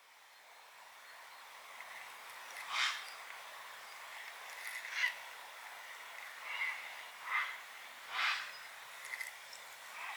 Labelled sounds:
Grey Heron (Ardea cinerea)
- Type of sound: flight call
- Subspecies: cinerea
- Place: Marais de l'Etournel, Pougny, Ain, France
- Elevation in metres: 340
- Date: 2014-09-23 10:00
- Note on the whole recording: 6 - 8 birds calling while flying around near the Rhône, presumably migrants